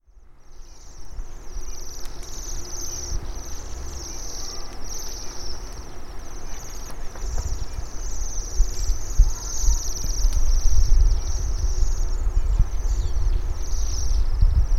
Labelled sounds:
Bohemian Waxwing (Bombycilla garrulus)
- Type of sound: call, flight call, song
- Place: Laajakallio, Kirkkonummi, Uusimaa, Finland
- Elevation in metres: 20
- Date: 2016-10-13 10:12